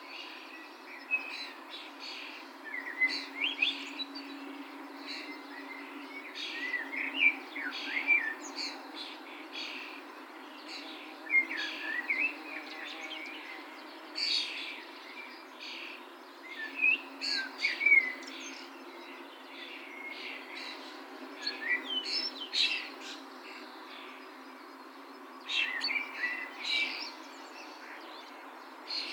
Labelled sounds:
Common Blackbird (Turdus merula)